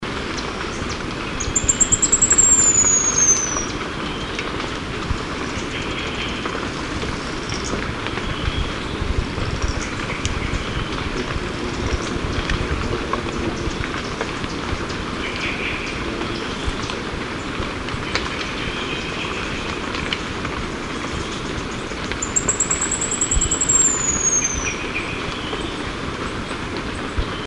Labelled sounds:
Green-and-black Fruiteater (Pipreola riefferii)
- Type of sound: song
- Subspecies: confusa
- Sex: male
- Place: Napo: pass of Cord. de los Guacamayos, Ecuador
- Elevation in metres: 2300
- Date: 1991-12-18 07:50